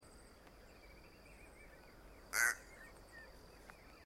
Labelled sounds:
Tamaulipas Crow (Corvus imparatus)
- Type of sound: call
- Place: El Salto, San Luis Potosi, Mexico
- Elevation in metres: 385
- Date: 2010-05-06